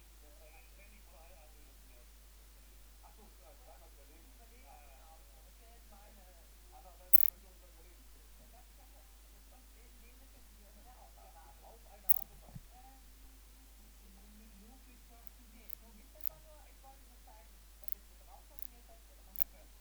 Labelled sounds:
Mediterranean Katydid (Phaneroptera nana)
- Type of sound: calling song